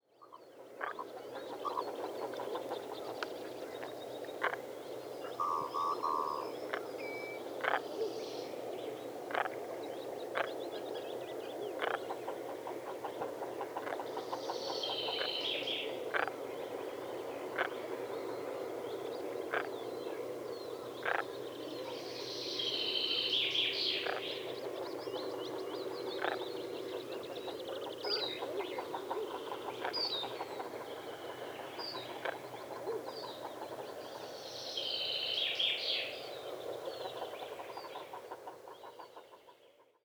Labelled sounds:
Common Merganser (Mergus merganser)
- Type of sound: call
- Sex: female, male
- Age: adult
- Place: Sandemar, Sweden
- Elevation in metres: 10
- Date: 2023-05-07 07:00
- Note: Calls from adult pair